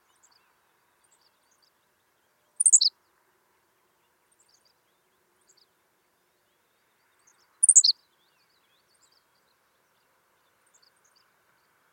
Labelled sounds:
Henslow's Sparrow (Centronyx henslowii)
- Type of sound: song